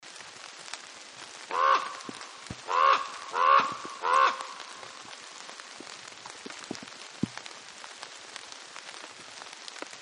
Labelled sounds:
Northern Raven (Corvus corax)
- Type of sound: call
- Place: Hot Slough, Denali National Preserve, Alaska, United States
- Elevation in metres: 236
- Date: 2014-06-02 08:52